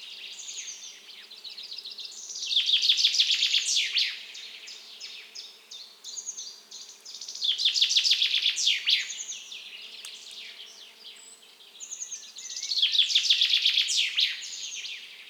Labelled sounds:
Common Chaffinch (Fringilla coelebs)
- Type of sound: song